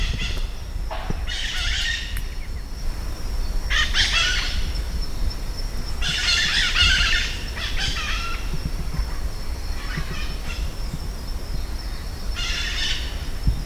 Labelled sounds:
White-eyed Parakeet (Psittacara leucophthalmus)
- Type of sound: flight call
- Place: Parque Provincial Cruce Caballero, Misiones, Argentina
- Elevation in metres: 650
- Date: 2019-03-24 08:30